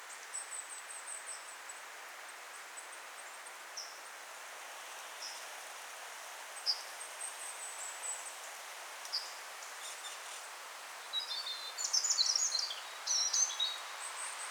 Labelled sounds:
Yellowhammer (Emberiza citrinella)
- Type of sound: call, semi-descending
- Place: National Nature Reserve of the Somme (near Saint-Quentin-en-Tourmont), Somme, Hauts-de-France, France
- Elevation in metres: 10
- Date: 2022-10-22 09:00